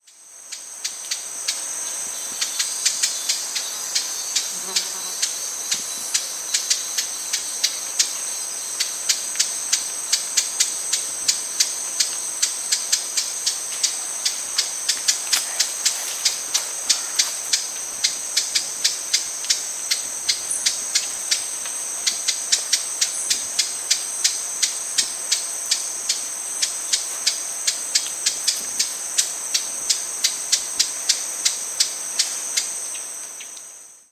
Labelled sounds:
Trilling Gnatwren (Ramphocaenus melanurus)
- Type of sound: call
- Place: Montsinéry, sentier du bagne des Annamites, French Guiana
- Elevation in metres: 20
- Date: 2019-10-05 10:30